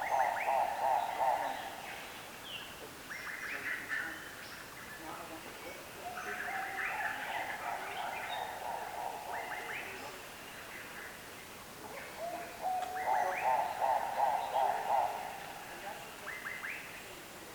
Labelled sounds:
Livingstone's Turaco (Tauraco livingstonii)
- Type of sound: song